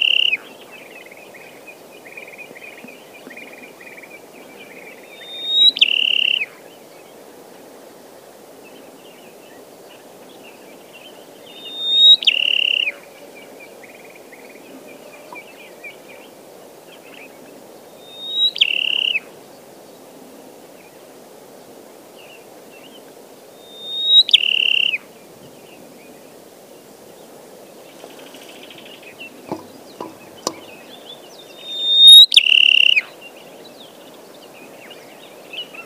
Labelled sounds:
African Rock Pipit (Anthus crenatus)
- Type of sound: song